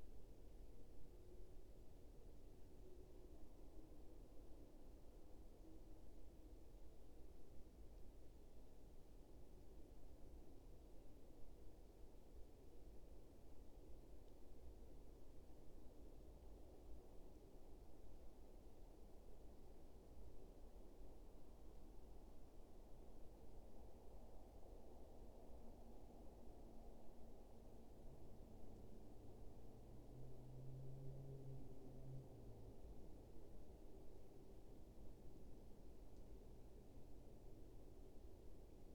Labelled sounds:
Great Grey Owl (Strix nebulosa)
- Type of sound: song